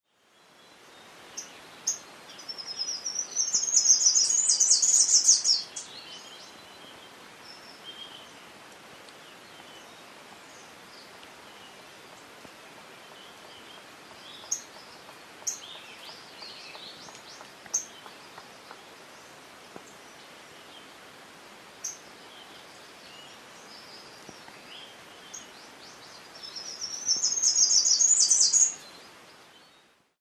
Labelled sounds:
Three-banded Warbler (Basileuterus trifasciatus)
- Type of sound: song
- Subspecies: nitidior
- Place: Carretera El Cisne - Ambocas, Loja, Ecuador
- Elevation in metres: 1600
- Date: 2010-12-27 08:00